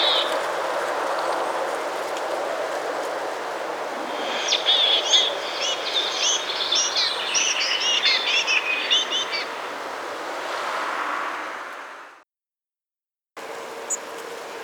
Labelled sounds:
Willow Tit (Poecile montanus)